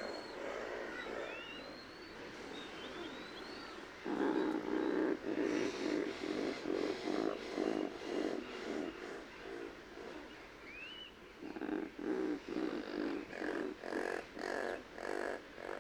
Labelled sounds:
Razorbill (Alca torda)
- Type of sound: call